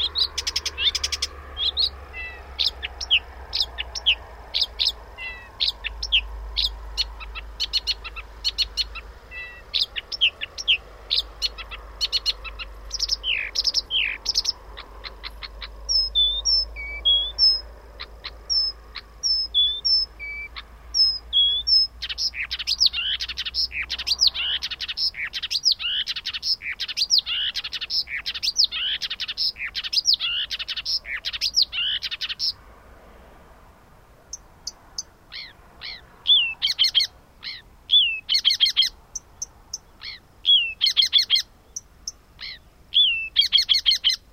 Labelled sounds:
Blyth's Reed Warbler (Acrocephalus dumetorum)
- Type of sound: song